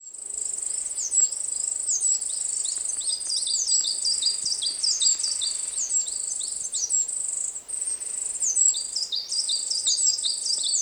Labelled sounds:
Coal Tit (Periparus ater)
- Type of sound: call, song
- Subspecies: ater
- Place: Pozantı, Adana, Turkey
- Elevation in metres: 1700
- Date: 2020-12-16 16:25
- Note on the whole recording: Buzzing courtship call (probably with the wings vibrating, but I could not see the birds at that moment). At the end of the recording is a short fight. High-pass filtered (500Hz, 6dB). r-05 + pro mini